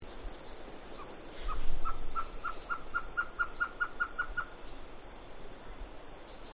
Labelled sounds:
Great Antshrike (Taraba major)
- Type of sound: song
- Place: Manu Learning Center, Madre de Dios, Peru
- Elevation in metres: 500
- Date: 2011-06-06 06:28
- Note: short excerpt of natural song, but the bird cuts himself off before the flourish